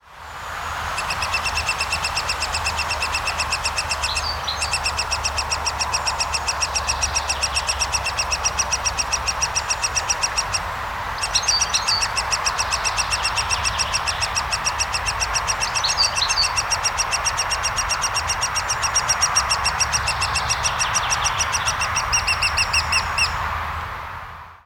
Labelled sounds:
Lesser Spotted Woodpecker (Dryobates minor)
- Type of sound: begging call
- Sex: female, male
- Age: juvenile
- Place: Snötippen, Gävle, Gävleborgs län, Sweden
- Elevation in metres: 0
- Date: 2022-06-18 11:00